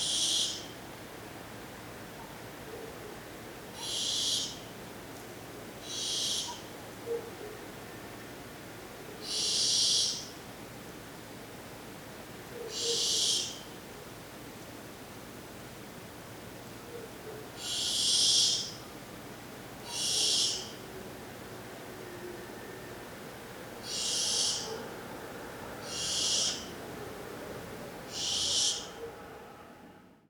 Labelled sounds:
Western Barn Owl (Tyto alba)